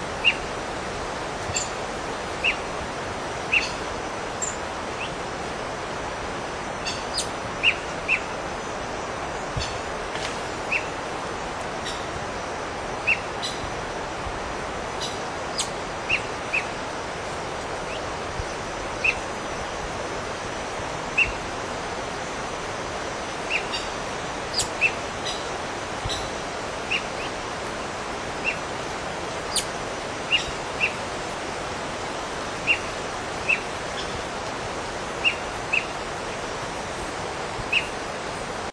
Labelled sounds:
Ferruginous Antbird (Drymophila ferruginea)
- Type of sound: call
- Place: Itatiaia National Park - Aldeia dos Pássaros, Brazil
- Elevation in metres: 500
- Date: 2007-03-06 12:30